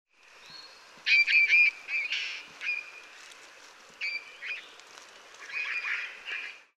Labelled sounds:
Brown-necked Parrot (Poicephalus fuscicollis)
- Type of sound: call
- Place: Mutinondo Wilderness area, Northern Province, Zambia
- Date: 2016-09-14 06:30